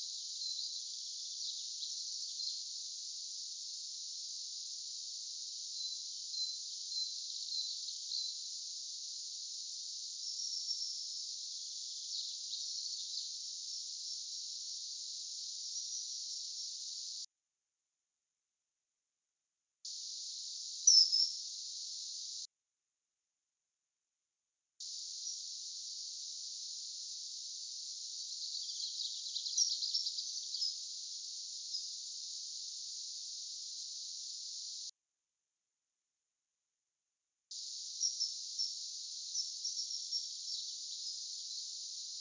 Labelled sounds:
Common Kingfisher (Alcedo atthis)
- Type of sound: call